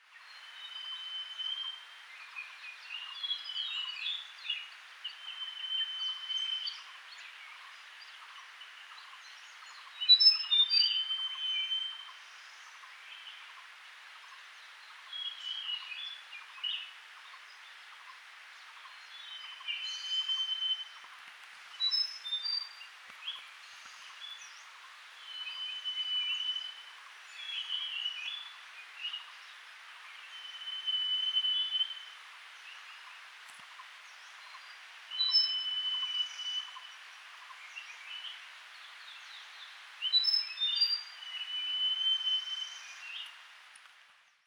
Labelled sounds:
Green Cochoa (Cochoa viridis)
- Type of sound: song
- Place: Nam Kat Yorla Pa (waterfall road), Oudomxay, Laos
- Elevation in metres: 800
- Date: 2021-03-07 07:00
- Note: Singing while perched high up in a tree in the forest